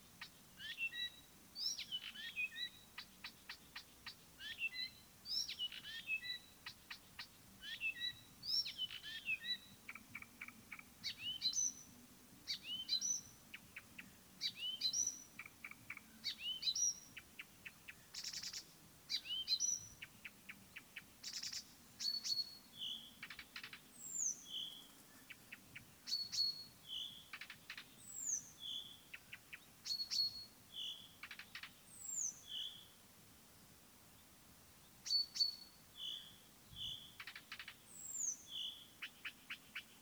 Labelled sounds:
Blyth's Reed Warbler (Acrocephalus dumetorum)
- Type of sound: song